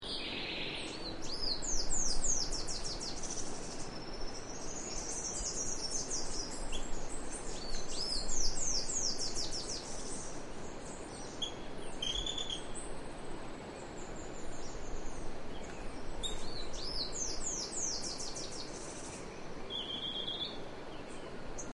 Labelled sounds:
Choco Brushfinch (Atlapetes crassus)
- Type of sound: song
- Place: Mindo, Pichincha, Ecuador
- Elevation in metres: 1200
- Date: 2011-04-18 06:33
- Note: Bird foraging in low brush and grassy area near road